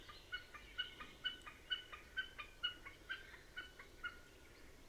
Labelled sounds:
Common Snipe (Gallinago gallinago)
- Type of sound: call
- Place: Bäcksjön, Umeå, Västerbottens län, Sweden
- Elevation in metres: 70
- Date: 2018-05-03 19:00